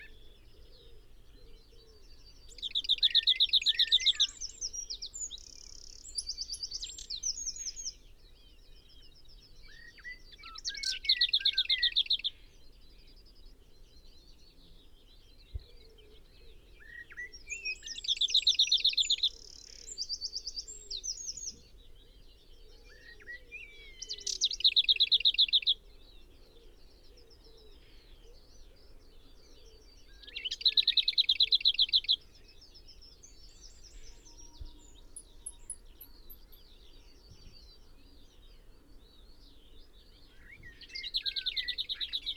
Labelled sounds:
Lesser Whitethroat (Curruca curruca)
- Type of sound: song, subsong
- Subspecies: curruca
- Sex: male
- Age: adult
- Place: Ryedale District (near Weaverthorpe), North Yorkshire, England, United Kingdom
- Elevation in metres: 90
- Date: 2020-05-27 07:52